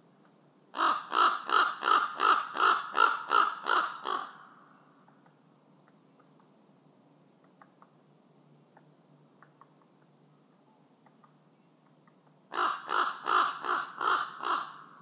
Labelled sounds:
Northern Raven (Corvus corax)
- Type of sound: call